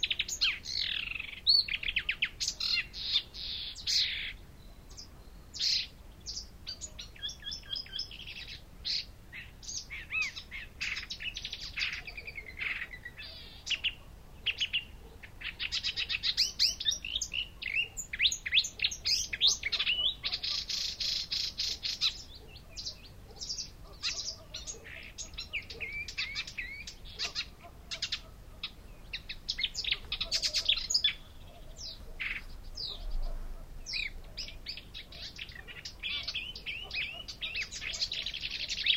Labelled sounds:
Marsh Warbler (Acrocephalus palustris)
- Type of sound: song